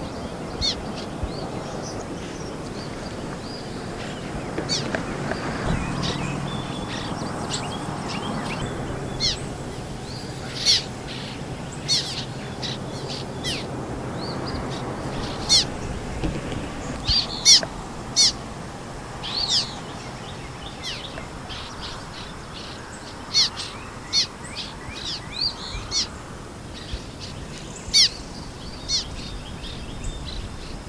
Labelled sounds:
American Cliff Swallow (Petrochelidon pyrrhonota)
- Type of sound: call